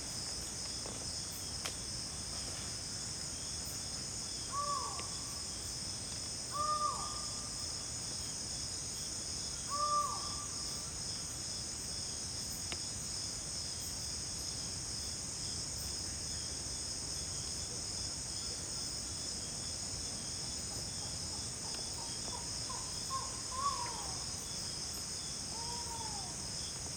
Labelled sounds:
Collared Forest Falcon (Micrastur semitorquatus)
- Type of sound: song